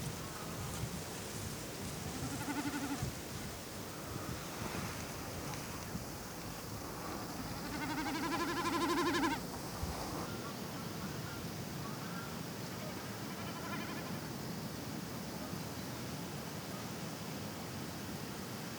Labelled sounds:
Common Snipe (Gallinago gallinago)
- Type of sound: drumming, song, bleating
- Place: Dannemeer, Roegwold, Netherlands
- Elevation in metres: 0
- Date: 2020-05-15 12:20